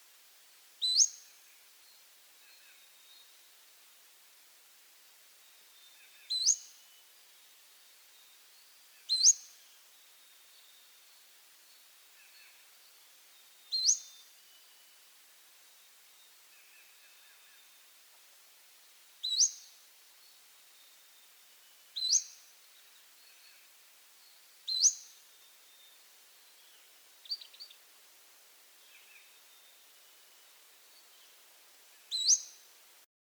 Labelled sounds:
Pacific-slope Flycatcher (Empidonax difficilis)
- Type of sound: male position note